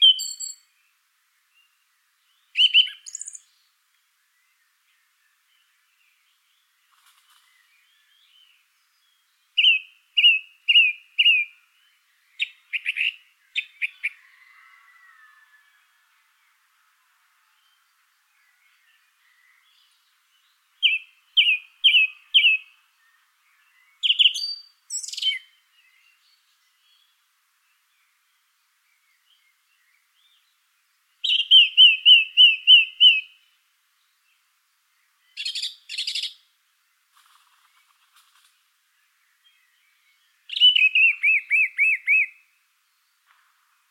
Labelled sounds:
Song Thrush (Turdus philomelos)
- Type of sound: song